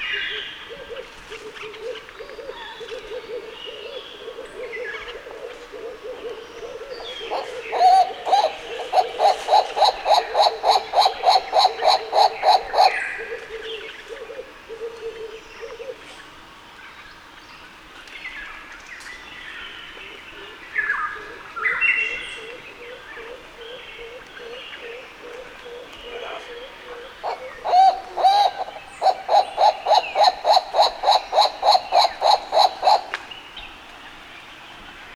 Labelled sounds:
White-cheeked Turaco (Menelikornis leucotis)
- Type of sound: song